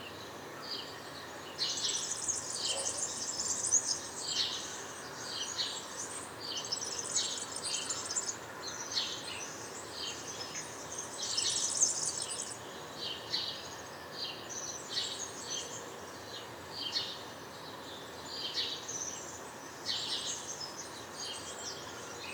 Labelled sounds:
European Serin (Serinus serinus)
- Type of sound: song